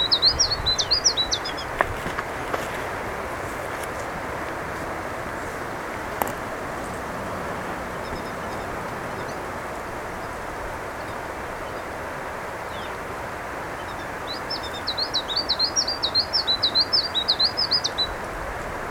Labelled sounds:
Common Chiffchaff (Phylloscopus collybita)
- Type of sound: song